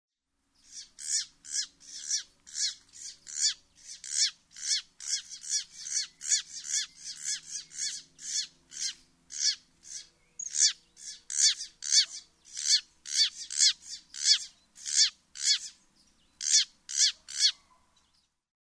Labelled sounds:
Rufous-browed Wren (Troglodytes rufociliatus)
- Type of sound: call
- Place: Unión Reforma, San Marcos, Guatemala
- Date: 2024-02-15 06:00